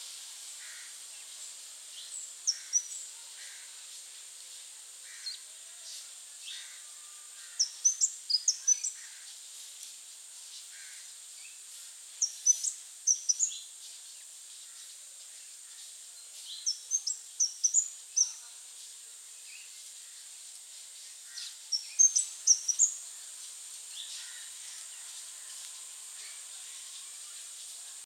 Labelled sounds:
Pemba Sunbird (Cinnyris pembae)
- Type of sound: song